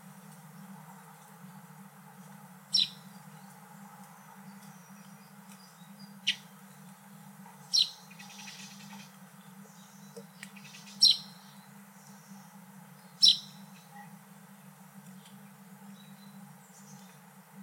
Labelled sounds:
House Sparrow (Passer domesticus)
- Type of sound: call